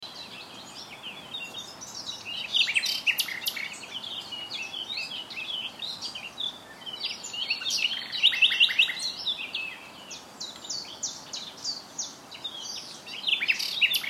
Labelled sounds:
Common Nightingale (Luscinia megarhynchos)
- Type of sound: song
- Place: Altach, Feldkirch, Vorarlberg, Austria
- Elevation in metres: 420
- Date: 2020-04-24